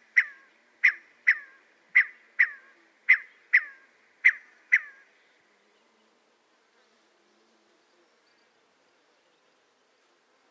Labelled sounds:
Scaled Quail (Callipepla squamata)